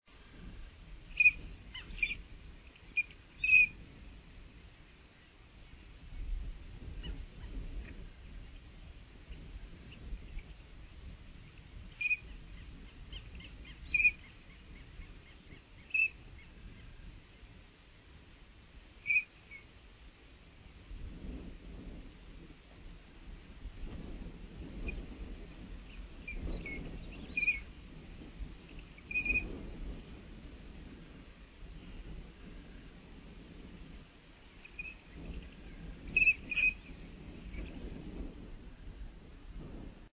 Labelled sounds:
Yellow-billed Teal (Anas flavirostris)
- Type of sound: call
- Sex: female, male
- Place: Estancia La Candelaria, Lobos, Buenos Aires, Argentina
- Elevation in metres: 30
- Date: 1978-05-13 08:30
- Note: Calls of several ducks in a shallow marsh. Country people that hunted these pintails for food attributed the tremulous whistles in my recording to males